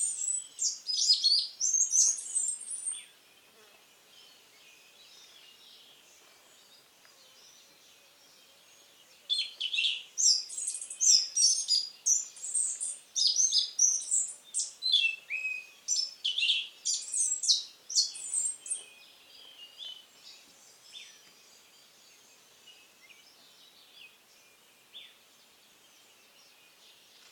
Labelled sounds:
Andean Slaty Thrush (Turdus nigriceps)
- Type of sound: call